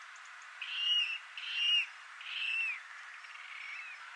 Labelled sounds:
Water Rail (Rallus aquaticus)
- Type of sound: call
- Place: Réthoville, Manche, Normandie, France
- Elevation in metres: 0
- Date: 2018-11-05 17:00